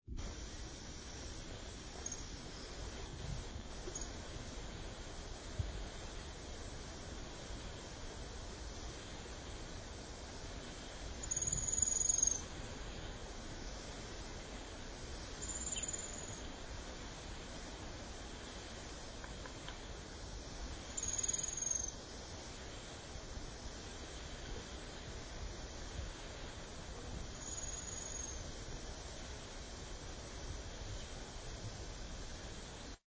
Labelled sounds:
White-barred Piculet (Picumnus cirratus)
- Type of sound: call, song
- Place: Carlos Pellegrini, San Martín, Corrientes, Argentina
- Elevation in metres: 70
- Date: 2003-01-21 17:30